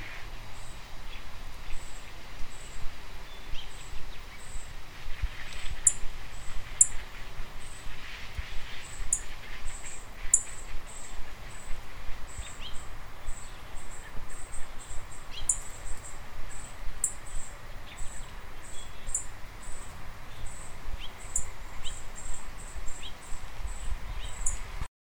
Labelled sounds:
Chipping Sparrow (Spizella passerina)
- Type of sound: call